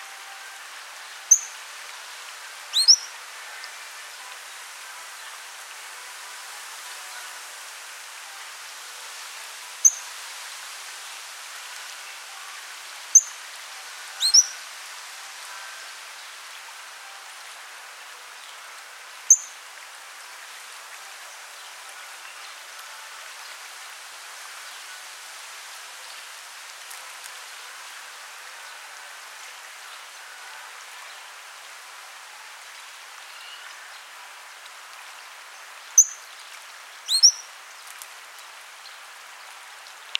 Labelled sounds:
Cordilleran Flycatcher (Empidonax occidentalis)
- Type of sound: call
- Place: Telluride, San Miguel County, Colorado, United States
- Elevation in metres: 2700
- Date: 2018-06-09 16:30
- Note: A Cordilleran Flycatcher along the San Miguel River, downtown Telluride. In this audio, there seems to be a mix of "position" notes and simple contact calls. Not sure if this is a male or female--although the bird was well seen. Terminology for Empidonax vocalizations is murky